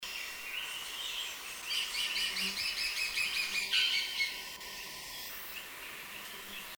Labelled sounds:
Planalto Woodcreeper (Dendrocolaptes platyrostris)
- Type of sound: song
- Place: Estação Ecológica de Bananal, Bananal, São Paulo, Brazil
- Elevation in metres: 1400
- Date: 2015-01-03 10:19